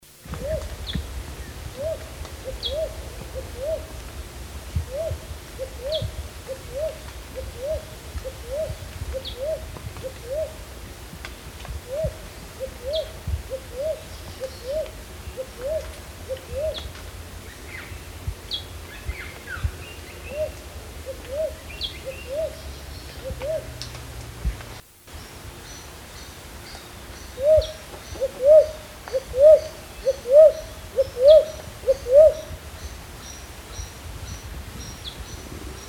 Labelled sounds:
Great Cuckoo-Dove (Reinwardtoena reinwardti)
- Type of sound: song
- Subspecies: griseotincta
- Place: 7 corners, near Tari Gap, Southern Highlands, Papua New Guinea
- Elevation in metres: 2680
- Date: 2006-12-25 07:15
- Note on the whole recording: nv (first 25 s), pb, seen well. Humid forest. Ref.: N.Krabbe (B 108-114, 119-126)